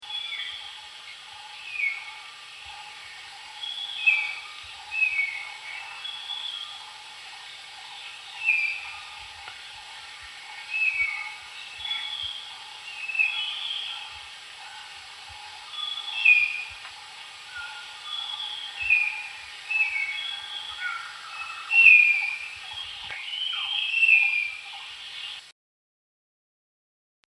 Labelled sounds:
Silver-breasted Broadbill (Serilophus lunatus)
- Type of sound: song
- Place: Cuc Phuong, Vietnam